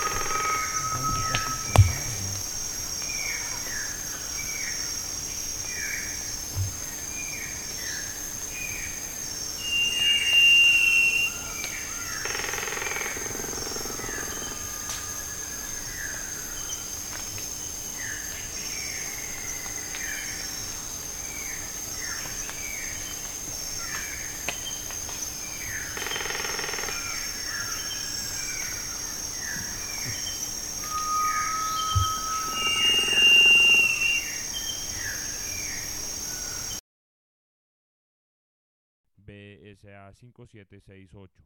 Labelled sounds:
Great Jacamar (Jacamerops aureus)